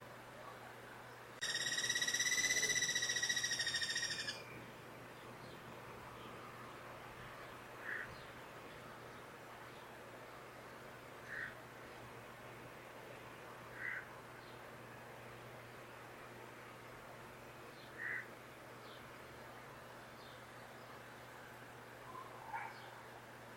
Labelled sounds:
Guira Cuckoo (Guira guira)
- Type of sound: song
- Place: Sobral, Sobral, Ceará, Brazil
- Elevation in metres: 70
- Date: 2015-11-25 07:30